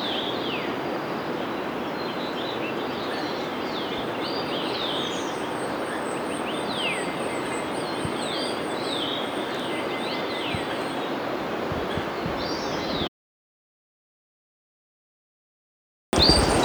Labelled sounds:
Asian Stubtail (Urosphena squameiceps)
- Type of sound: call